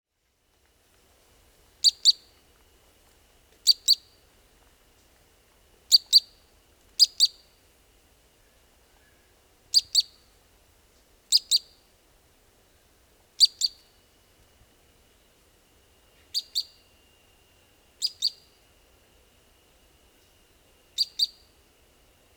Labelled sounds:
Scaled Antbird (Drymophila squamata)
- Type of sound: call
- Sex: male
- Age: adult
- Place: Tijuca National Park, Rio de Janeiro, RJ, Brazil
- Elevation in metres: 600
- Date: 2020-09-04 10:20